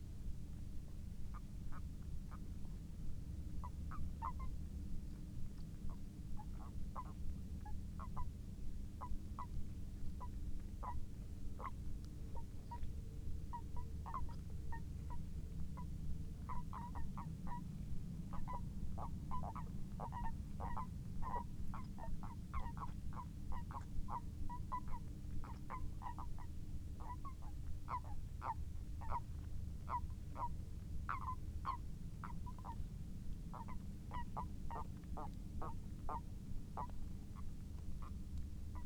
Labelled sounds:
Common Toad (Bufo bufo)
- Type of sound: advertisement call